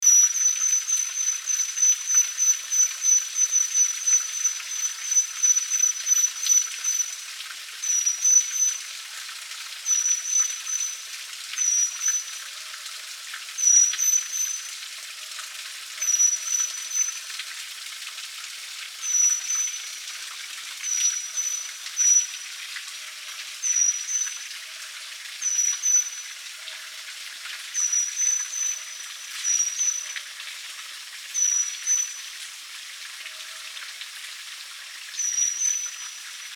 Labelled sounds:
White-crowned Forktail (Enicurus leschenaulti)
- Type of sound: call
- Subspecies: leschenaulti
- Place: Pura Luhur Batukaru, Bali, Indonesia
- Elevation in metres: 850
- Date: 2017-08-26 15:36
- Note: "Javan Forktail"